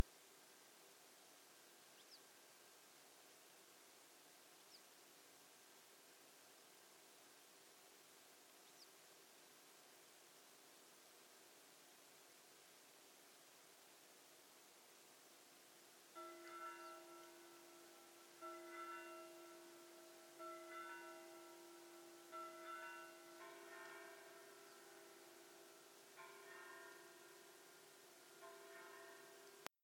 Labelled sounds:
Western Yellow Wagtail (Motacilla flava)
- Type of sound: nocturnal flight call
- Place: Solsonès (near Solsona), Lleida, Catalunya, Spain
- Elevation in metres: 700
- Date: 2021-04-08 03:30